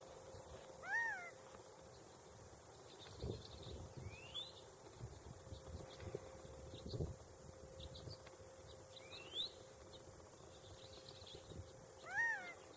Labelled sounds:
Gambel's Quail (Callipepla gambelii)
- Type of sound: song
- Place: Tombstone, Cochise County, Arizona, United States
- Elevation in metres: 1300
- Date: 2013-04-28 07:00